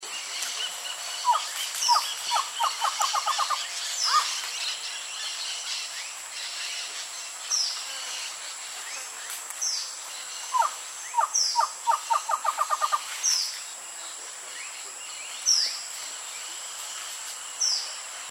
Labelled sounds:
Castelnau's Antshrike (Thamnophilus cryptoleucus)
- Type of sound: call, song
- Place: Ilha Marchantaria, Rio Solimoes, Amazonas, Brazil
- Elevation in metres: 10
- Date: 2015-09-16 09:00
- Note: Response to playback from a pair about 2m up in understory of Cecropia dominated woodland on medium-aged river island. Simultaneously recorded by Bret Whitney